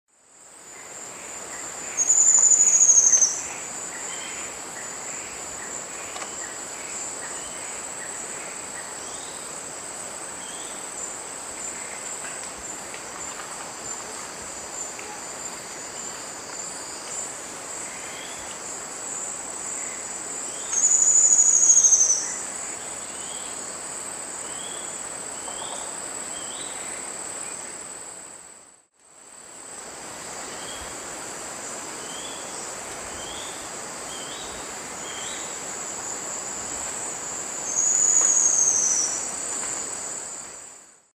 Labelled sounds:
Rufous-backed Stipplethroat (Epinecrophylla haematonota)
- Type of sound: song
- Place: Orellana: 'Tiputini Biodiversity Station', Ecuador
- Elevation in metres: 235
- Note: Moore et al. 2013: Bird Sounds of Ecuador DVD Second interval halved